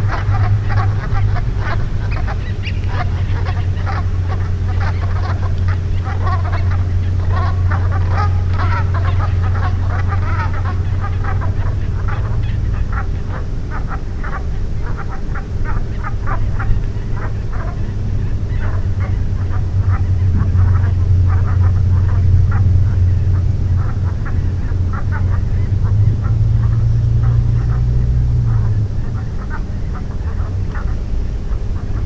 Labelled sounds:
Brant Goose (Branta bernicla)
- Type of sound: nocturnal flight call